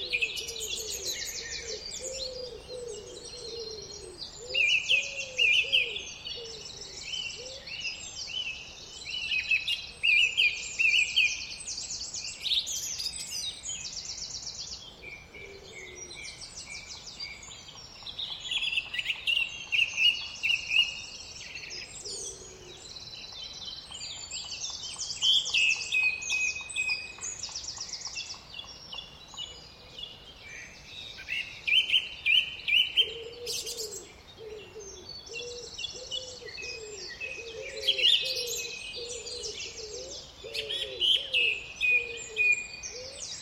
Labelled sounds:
Song Thrush (Turdus philomelos)
- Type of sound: song